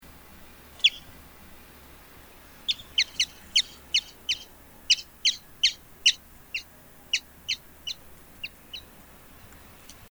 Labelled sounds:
Greyish Miner (Geositta maritima)
- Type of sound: call
- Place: Upper Lluta Valley, XV Region, Chile
- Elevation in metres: 2500
- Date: 2011-11-19 16:00
- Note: natural vocalization; calls from a single bird perched atop a large boulder